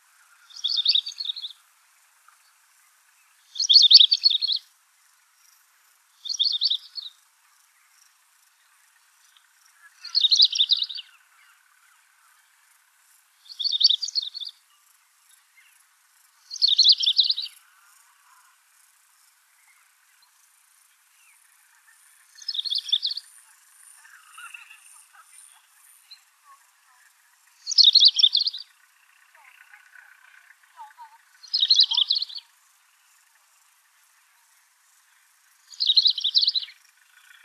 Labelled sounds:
Long-tailed Rosefinch (Carpodacus sibiricus)
- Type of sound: Song
- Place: Bereiven Monastery, Mongolia
- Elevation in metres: 1325
- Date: 2010-07-25 12:00